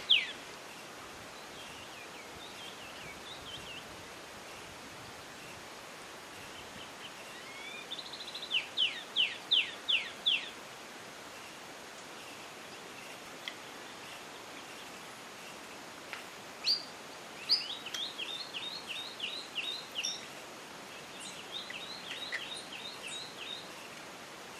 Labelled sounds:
Masked Gnatcatcher (Polioptila dumicola)
- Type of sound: song
- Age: adult
- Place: Santa Rita do Novo Destino, Goiás, Chácara Jayrson, Brazil
- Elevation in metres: 500
- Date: 2023-03-29 11:24
- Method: in the hand